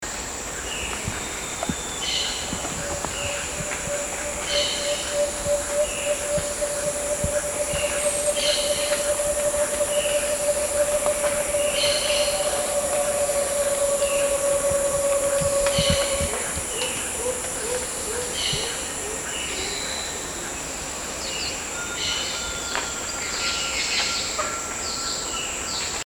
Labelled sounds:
Striated Antthrush (Chamaeza nobilis)
- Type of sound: song
- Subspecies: nobilis
- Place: Rio Chandless - Parque Estadual Chandless, Manoel Urbano - Acre, Brazil
- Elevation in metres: 180
- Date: 2019-05-07 07:30